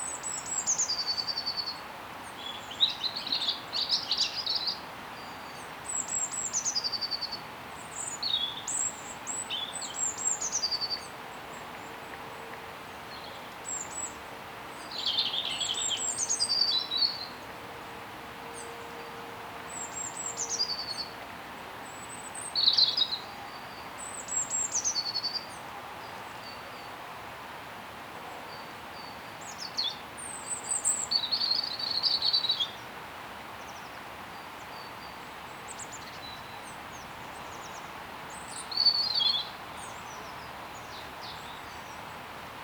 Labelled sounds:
Eurasian Blue Tit (Cyanistes caeruleus)